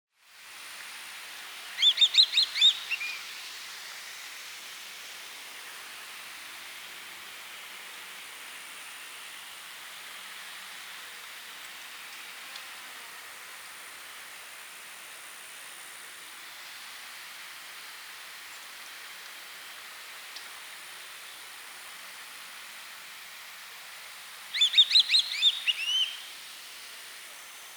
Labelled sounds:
Swallow-tailed Kite (Elanoides forficatus)
- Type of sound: flight call
- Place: River Lakes Conservation Area near Viera, Brevard Co, Florida, United States
- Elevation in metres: 0
- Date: 2014-03-08 08:27
- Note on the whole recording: three birds in flight with two of them in chase, one of the chase birds was calling